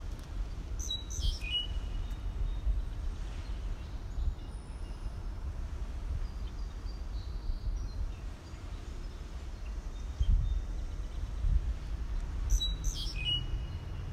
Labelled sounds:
Red-winged Blackbird (Agelaius phoeniceus)
- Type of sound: song
- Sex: male
- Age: adult
- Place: San Francisco Peninsula (near San Francisco), San Francisco County, California, United States
- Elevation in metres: 20
- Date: 2020-04-28 08:30